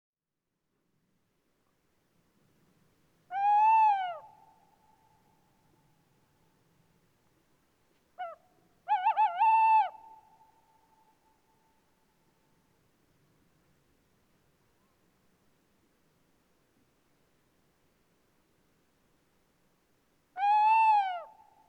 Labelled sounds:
Tawny Owl (Strix aluco)
- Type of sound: song
- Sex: male
- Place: Kashult, Rosendala, Karlsborg, Västra Götaland, Sweden
- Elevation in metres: 130
- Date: 2015-03-21 20:55